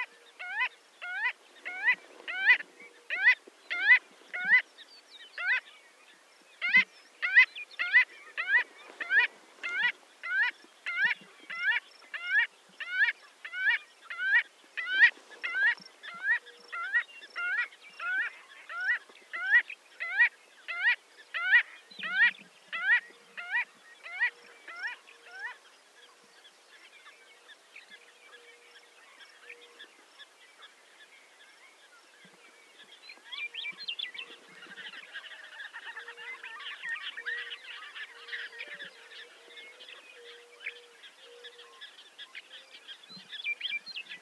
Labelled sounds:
Marbled Godwit (Limosa fedoa)
- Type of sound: display flight